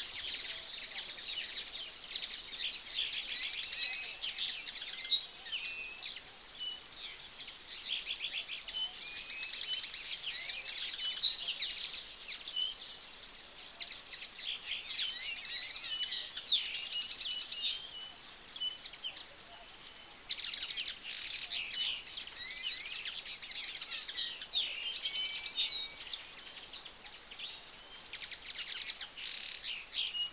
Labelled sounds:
Common Linnet (Linaria cannabina)